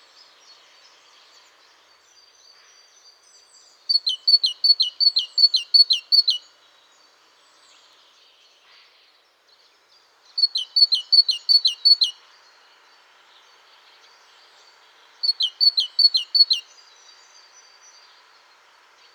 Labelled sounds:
Great Tit (Parus major)
- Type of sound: song